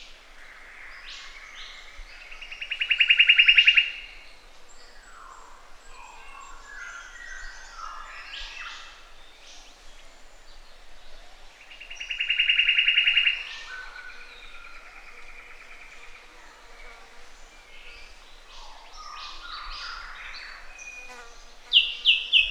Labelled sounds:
White-throated Treecreeper (Cormobates leucophaea)
- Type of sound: song